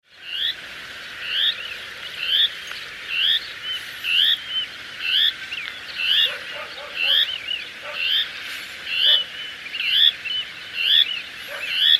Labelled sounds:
Dusky Tapaculo (Scytalopus fuscus)
- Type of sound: call, dawn song, song
- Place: La Ligua (near Los Molles), Petorca, Valparaíso, Chile
- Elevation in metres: 10
- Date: 2020-01-02 06:30